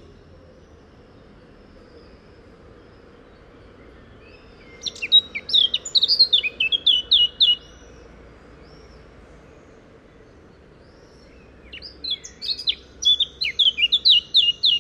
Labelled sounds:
Eurasian Blackcap (Sylvia atricapilla)
- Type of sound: song